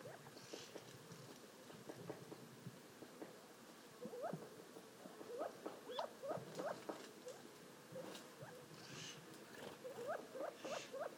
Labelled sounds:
Gambel's Quail (Callipepla gambelii)
- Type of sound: call